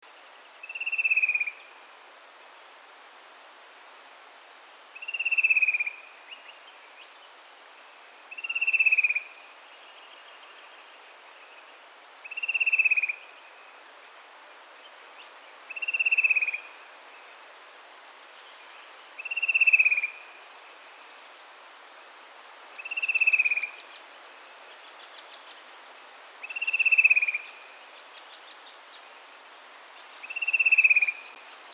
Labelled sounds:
Fan-tailed Cuckoo (Cacomantis flabelliformis)
- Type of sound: song
- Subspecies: flabelliformis
- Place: Dryandra Woodland, WA, Australia
- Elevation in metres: 350
- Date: 2009-10-21